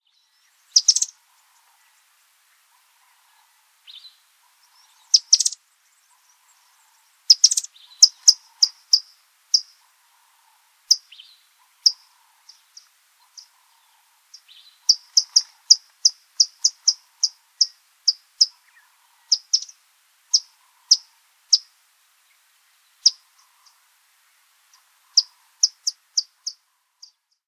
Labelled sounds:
Amethyst Sunbird (Chalcomitra amethystina)
- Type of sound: call, flight call
- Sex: female
- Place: Bathurst, South Africa
- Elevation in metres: 260
- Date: 2018-08-29 08:49
- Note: Calling from a shrub in a clearing in valley bush